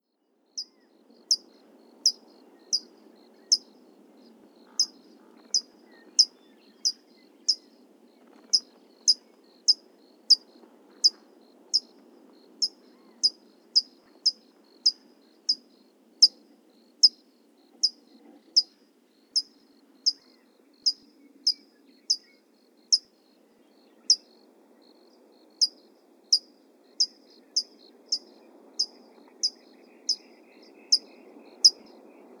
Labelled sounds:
California Towhee (Melozone crissalis)
- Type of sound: call, song
- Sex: male
- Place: Carrizo Plain National Monument, Santa Margarita, San Luis Obispo County, California, United States
- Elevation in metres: 700
- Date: 2020-05-03 6:11
- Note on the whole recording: Bird in juniper shrub. Notes closer to notes from CA Towhee's song versus its "tink" calls, but this individual's notes were essentially all the same, and at a fairly regular rhythm, unlike its usual song. (Sennheiser ME62 omni mic, 24 inch Roché parabola, Marantz PMD 661)